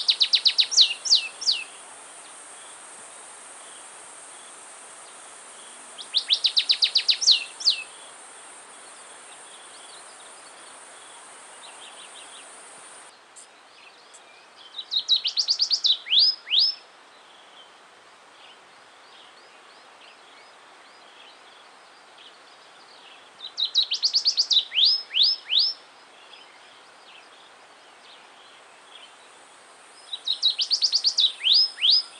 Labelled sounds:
Striped Pipit (Anthus lineiventris)
- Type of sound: song